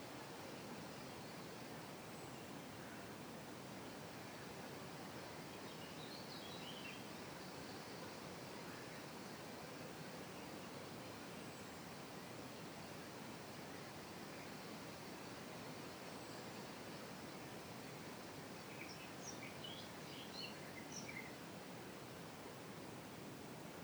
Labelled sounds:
Eurasian Blackcap (Sylvia atricapilla)